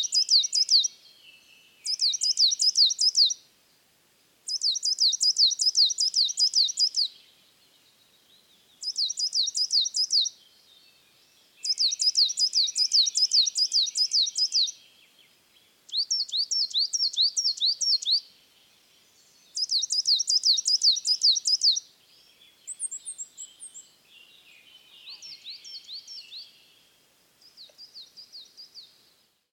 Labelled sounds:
Coal Tit (Periparus ater)
- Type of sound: song